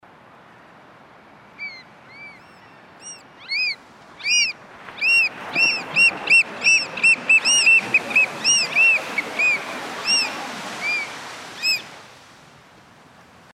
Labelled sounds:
American Oystercatcher (Haematopus palliatus)
- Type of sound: call, duet call
- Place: Long Beach, Long Island, New York, United States
- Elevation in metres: 0
- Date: 2014-08-09 07:30
- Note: habitat: shore line, city beach under airport landing route behaviour: 5 birds resting on a beach